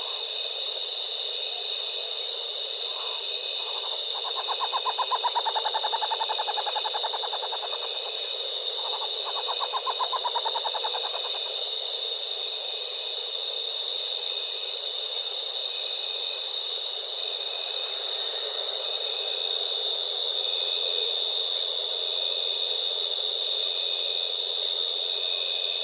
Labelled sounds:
Pacific Screech Owl (Megascops cooperi)
- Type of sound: call, song
- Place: SE Juchitan, Oaxaca, Mexico
- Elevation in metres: 15
- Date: 2000-03-14 18:30
- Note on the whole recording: Calls and agressive song in response to playback. Deciduous scrub along agricultural fields